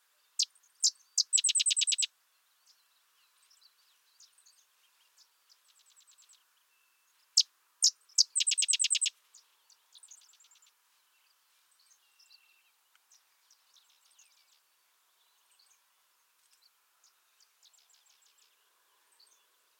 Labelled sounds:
Sedge Wren (Cistothorus stellaris)